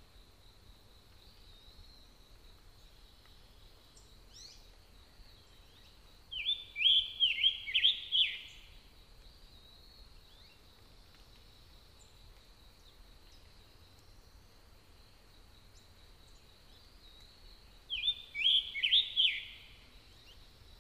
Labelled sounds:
Scarlet Tanager (Piranga olivacea)